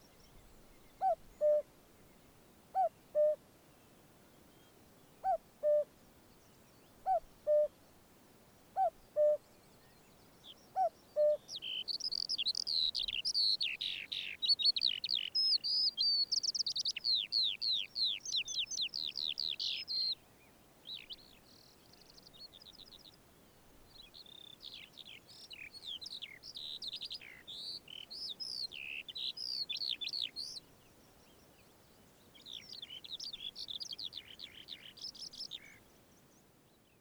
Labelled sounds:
Common Cuckoo (Cuculus canorus)
- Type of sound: call